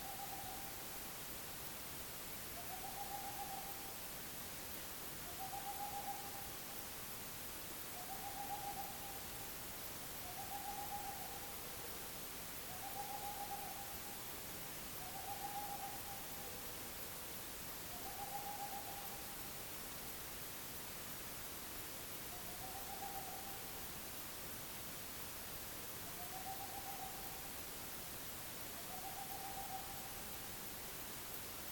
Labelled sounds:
Boreal Owl (Aegolius funereus)